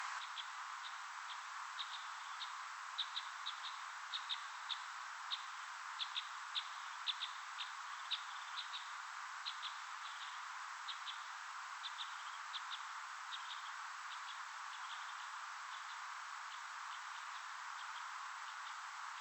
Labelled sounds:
Red Crossbill (Loxia curvirostra)
- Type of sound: flight call
- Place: Siebentischwald, Augsburg, Bavarian Swabia, Bavaria(katta 1), Germany
- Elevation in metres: 500
- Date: 2016-02-09 14:00